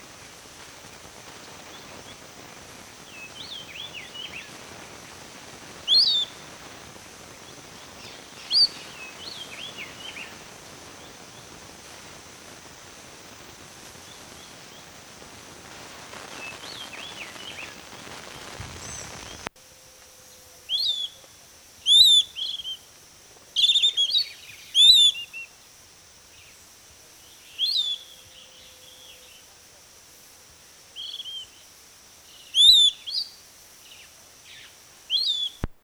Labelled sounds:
Piratic Flycatcher (Legatus leucophaius)